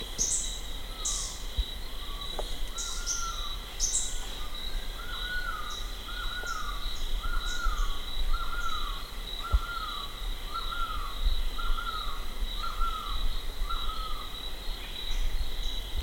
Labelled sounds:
Golden-headed Quetzal (Pharomachrus auriceps)
- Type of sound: call
- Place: Otun Quimbaya, Colombia
- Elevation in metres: 2000
- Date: 2016-01-31 08:30